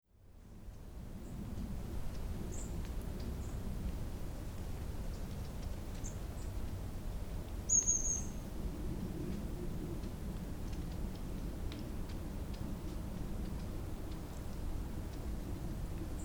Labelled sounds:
Long-tailed Tit (Aegithalos caudatus)
- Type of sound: call
- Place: Naturpark Stromberg-Heuchelberg, Baden-Württemberg, Germany
- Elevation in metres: 380
- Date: 2015-11-03
- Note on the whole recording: Foraging. Mixed forest (saplings and brush). Afternoon